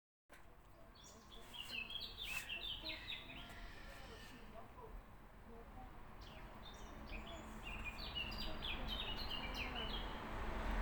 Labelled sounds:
Eurasian Blackcap (Sylvia atricapilla)
- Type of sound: mimicry/imitation, song
- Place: Francheville, Rhône, Auvergne-Rhône-Alpes, France
- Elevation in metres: 220
- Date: 2020-04-21 12:30
- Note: Hello need help to identify this bird